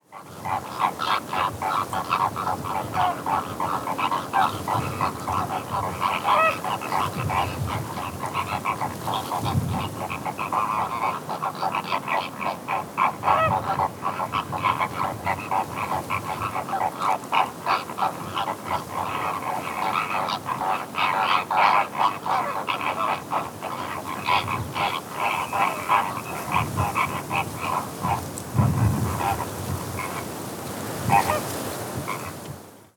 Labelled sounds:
Greater Flamingo (Phoenicopterus roseus)
- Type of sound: call
- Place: Salinas da Ribeira do Almargem, Tavira, Faro, Portugal
- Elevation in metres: 0
- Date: 2021-08-05 08:30